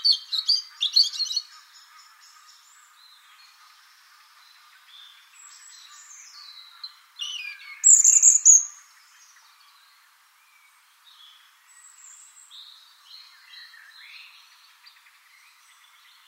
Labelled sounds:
European Robin (Erithacus rubecula)
- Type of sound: song